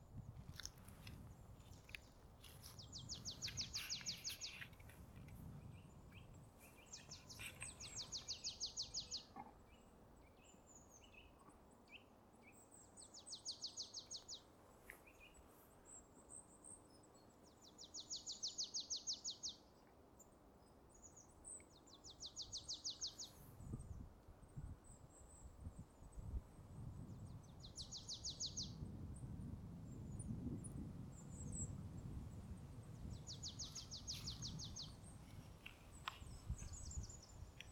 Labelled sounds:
Marsh Tit (Poecile palustris)
- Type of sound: song
- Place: Namur, Namur, Wallonie, Belgium
- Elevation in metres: 200
- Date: 2016-11-25 12:00